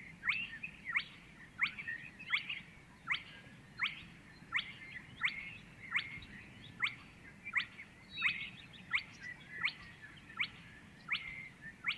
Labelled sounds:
Spotted Crake (Porzana porzana)
- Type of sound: song